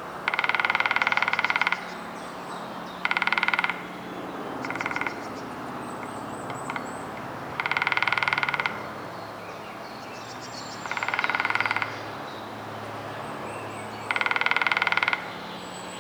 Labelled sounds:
Lesser Spotted Woodpecker (Dryobates minor)